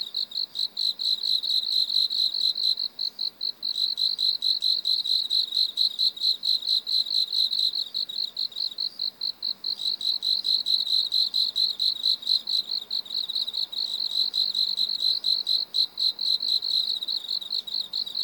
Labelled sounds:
Japanese burrowing cricket (Velarifictorus micado)
- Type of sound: calling song